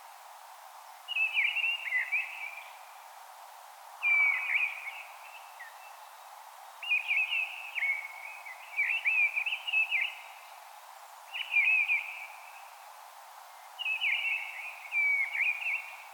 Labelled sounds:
Mistle Thrush (Turdus viscivorus)
- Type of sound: song